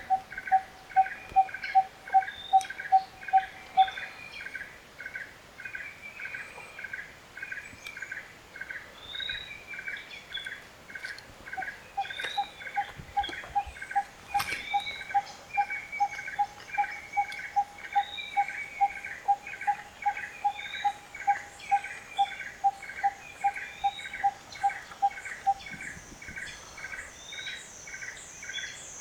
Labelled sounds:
Coppersmith Barbet (Psilopogon haemacephalus)
- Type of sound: song